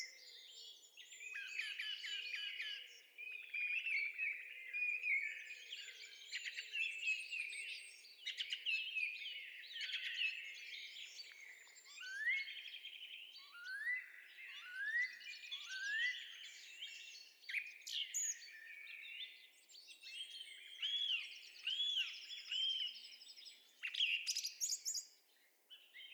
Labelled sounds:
Song Thrush (Turdus philomelos)
- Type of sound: song